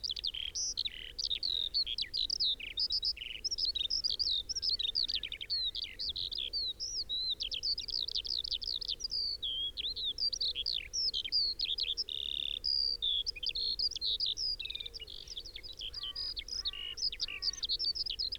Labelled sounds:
Eurasian Skylark (Alauda arvensis)
- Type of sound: song